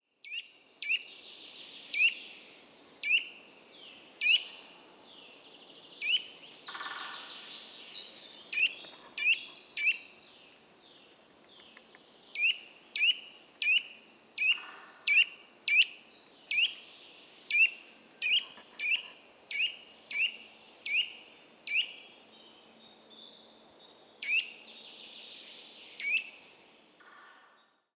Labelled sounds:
Eurasian Nuthatch (Sitta europaea)
- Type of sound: call
- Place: Tychy, Mikołów County, śląskie, Poland
- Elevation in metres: 300
- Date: 2021-04-11 08:30